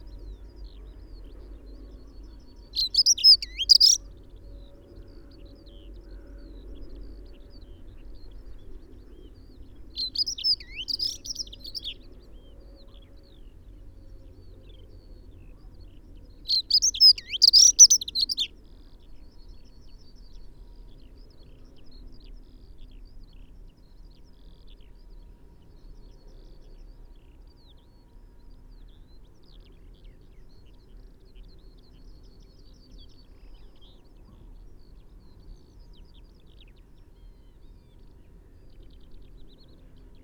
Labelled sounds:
Dunnock (Prunella modularis)
- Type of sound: song
- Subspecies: occidentalis
- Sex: male
- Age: adult
- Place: Ryedale District (near Helperthorpe), North Yorkshire, England, United Kingdom
- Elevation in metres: 90
- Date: 2022-03-09 07:35